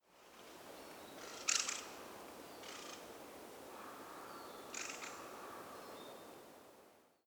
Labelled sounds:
Mistle Thrush (Turdus viscivorus)
- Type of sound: call, flight call
- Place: Gmina Milicz, milicki, Dolnośląskie, Poland
- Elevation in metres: 100
- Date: 2020-10-24 12:22
- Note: Pine forest, ME 66, ZOOM H5